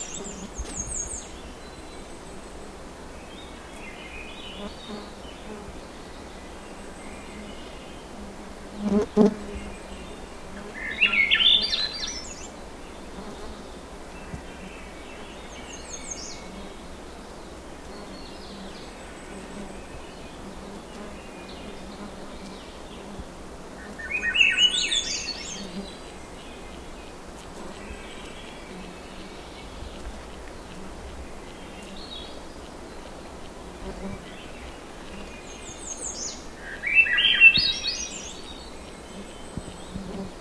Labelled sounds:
Swainson's Thrush (Catharus ustulatus)
- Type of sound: song